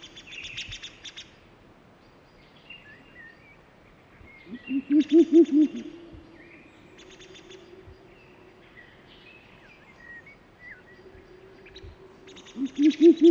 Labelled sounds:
Ural Owl (Strix uralensis)
- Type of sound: song